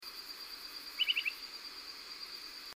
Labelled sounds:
Upland Sandpiper (Bartramia longicauda)
- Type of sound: nocturnal flight call
- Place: Elkins Park, PA, United States
- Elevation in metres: 60
- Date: 2014-08-18 03:26